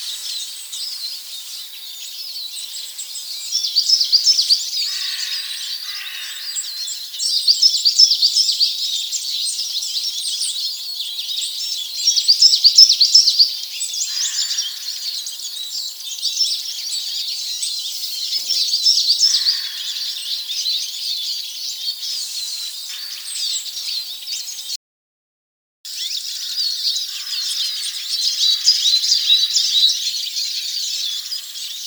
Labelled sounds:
Coal Tit (Periparus ater)
- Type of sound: song